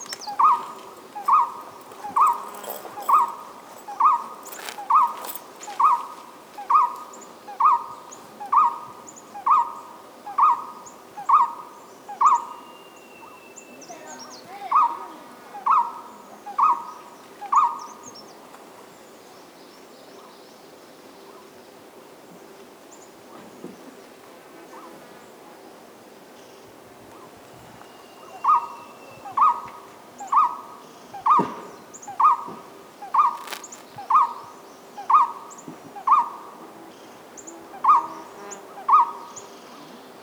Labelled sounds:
Golden-throated Barbet (Psilopogon franklinii)
- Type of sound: song
- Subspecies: franklinii
- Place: Ang Ka Summit Trail, Doi Inthanon National Park, Thailand
- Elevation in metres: 2500
- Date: 2024-02-27 06:30